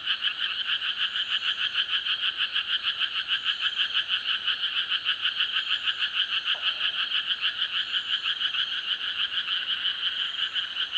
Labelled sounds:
Broad-palmed Frog (Litoria latopalmata)
- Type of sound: advertisement call